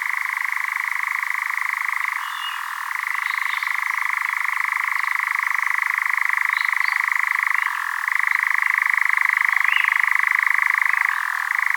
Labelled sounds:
European Nightjar (Caprimulgus europaeus)
- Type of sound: song